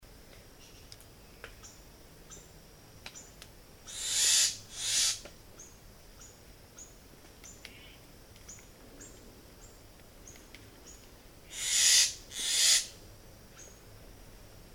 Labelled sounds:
Rufous-naped Bellbird (Aleadryas rufinucha)
- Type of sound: call
- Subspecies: niveifrons
- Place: Kumul Lodge, Enga province, Papua New Guinea
- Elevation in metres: 2800
- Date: 2007-07-03 13:42
- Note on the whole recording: Second bird in the far background. I am uncertain about the very different calls at the end of this recording, not even sure whether this is also RNW ... my notes don't say. Ssp inferred from location only